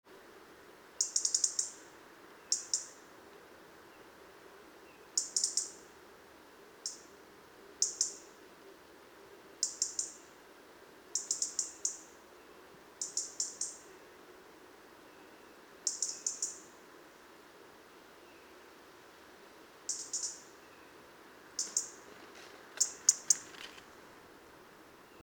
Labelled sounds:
European Robin (Erithacus rubecula)
- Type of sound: call
- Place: Djäknesundet, Granvik Karlsborg, Västra Götaland, Sweden
- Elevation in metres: 100
- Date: 2011-08-21 10:17